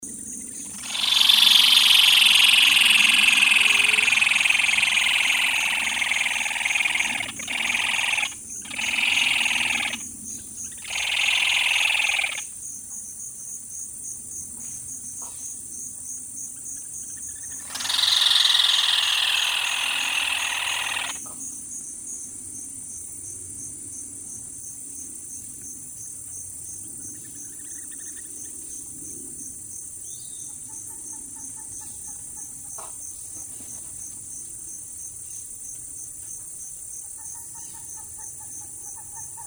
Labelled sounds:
White-throated Crake (Laterallus albigularis)
- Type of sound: song
- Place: RNA El Paujil (entrance road), Colombia
- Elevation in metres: 240
- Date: 2014-02-28